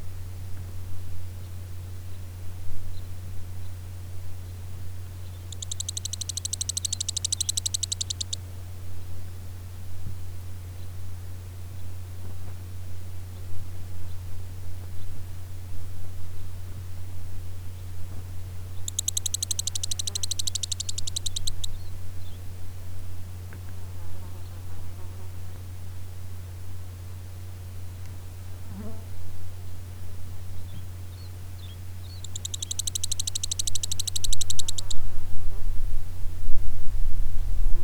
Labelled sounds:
Plain-mantled Tit-Spinetail (Leptasthenura aegithaloides)
- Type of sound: song